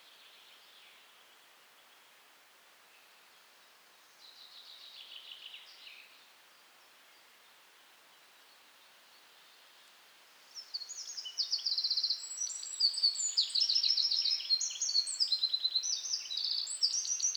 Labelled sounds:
Eurasian Wren (Troglodytes troglodytes)
- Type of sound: song